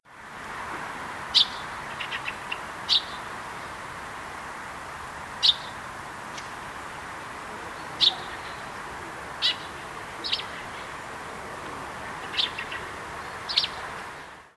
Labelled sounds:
Eurasian Tree Sparrow (Passer montanus)
- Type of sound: call
- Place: Tychy, Tychy, śląskie, Poland
- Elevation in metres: 260
- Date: 2018-10-17 17:30